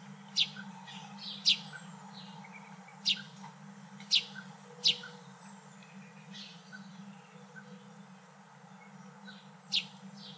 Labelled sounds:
Eurasian Tree Sparrow (Passer montanus)